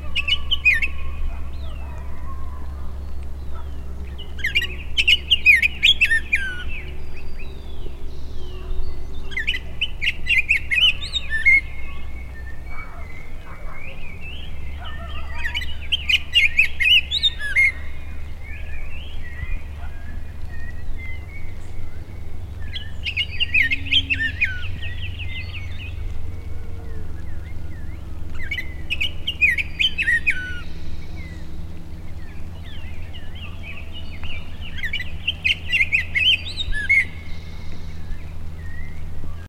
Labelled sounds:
Black-backed Grosbeak (Pheucticus aureoventris)
- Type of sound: song